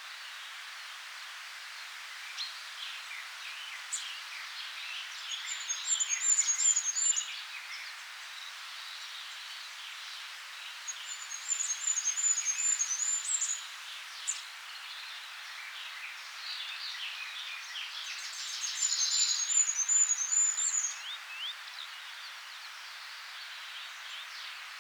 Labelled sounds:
Goldcrest (Regulus regulus)
- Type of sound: song